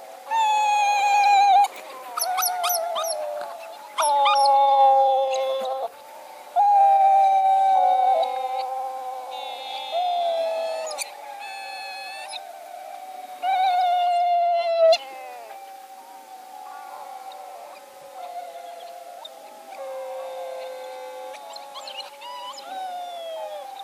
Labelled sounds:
Desertas Petrel (Pterodroma deserta)